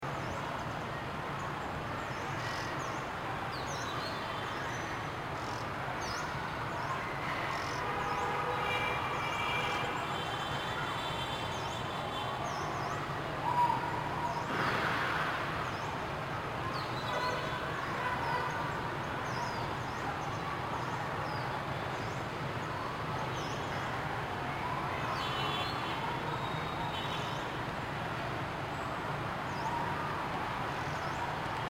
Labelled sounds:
Taiga Flycatcher (Ficedula albicilla)
- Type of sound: call
- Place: 14, 45 (near Hanoi), Ba Đình, Hà Nội, Vietnam
- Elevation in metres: 20
- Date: 2016-01-20 10:00
- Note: A bird calling beside a lake. Asian brown Flycatcher and Grey-headed Canary Flycatcher were also present but I'm not sure if they are in the recording